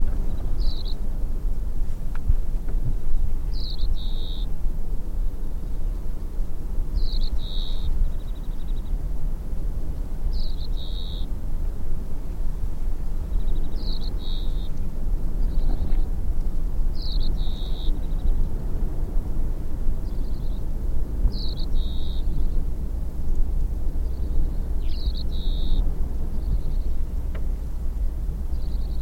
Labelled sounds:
Pink-billed Lark (Spizocorys conirostris)
- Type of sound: alarm call, call, flight call, song
- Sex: female, male
- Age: adult
- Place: Molemole Local Municipality (near Morowe), Central, Limpopo, South Africa
- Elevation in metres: 1100
- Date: 2009-04-05 08:30